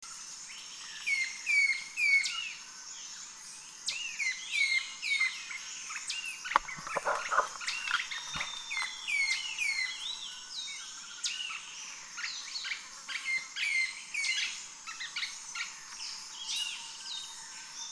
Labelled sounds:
Eastern Woodhaunter (Automolus subulatus)
- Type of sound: song
- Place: Purus River, Boca do Acre, State of Amazonas, Brazil
- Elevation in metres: 150
- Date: 2017-07-23 07:00